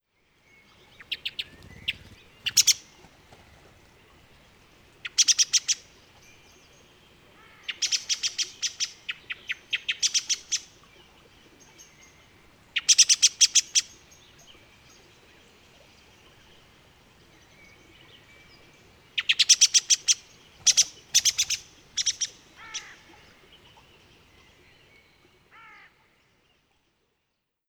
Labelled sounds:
Song Thrush (Turdus philomelos)
- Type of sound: alarm call, call
- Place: Gemeinde Röns (near Röns), Feldkirch District, Vorarlberg, Austria
- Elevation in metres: 650
- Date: 2024-03-13 18:15